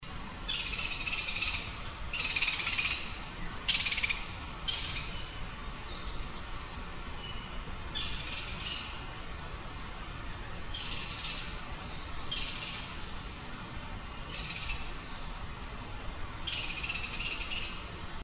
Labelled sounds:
Bay Woodpecker (Blythipicus pyrrhotis)
- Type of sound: call
- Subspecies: cameroni
- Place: Gunung Berembun, Cameron Highlands, Pahang, Malaysia
- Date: 2010-06-03 8:40